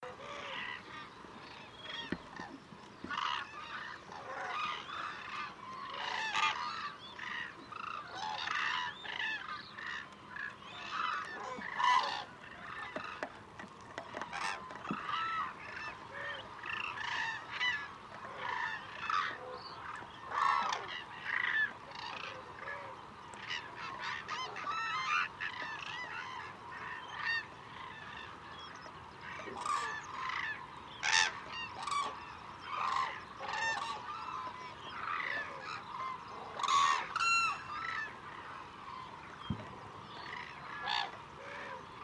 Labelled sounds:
Hooded Crane (Grus monacha)
- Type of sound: call
- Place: Izumi-shi, Kagoshima-ken, Japan
- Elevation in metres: 0
- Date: 2015-01-25 10:00